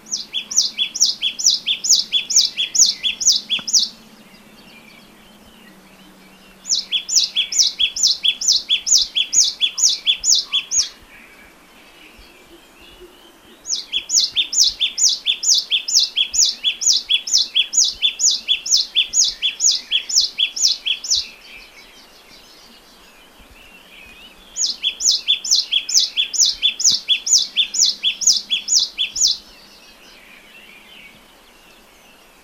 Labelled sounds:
Cinereous Tit (Parus cinereus)
- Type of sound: song